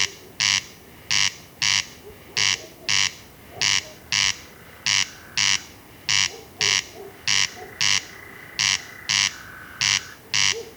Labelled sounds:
Corn Crake (Crex crex)
- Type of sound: song